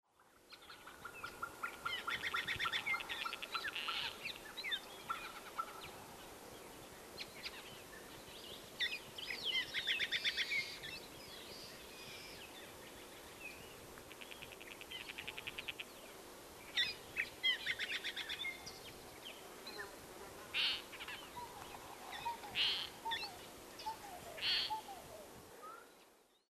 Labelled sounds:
Rufous-tailed Plantcutter (Phytotoma rara)
- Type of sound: song
- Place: Estero del Arrayan-C, Chile
- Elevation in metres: 1850
- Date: 2007-10-21 10:30
- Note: Also Austral Blackbird, Sound is the buzzy one